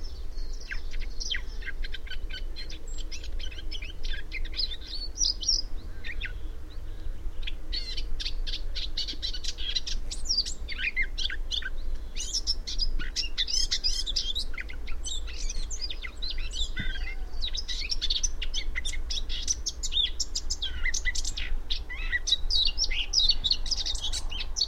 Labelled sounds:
Eurasian Blackcap (Sylvia atricapilla)
- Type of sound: song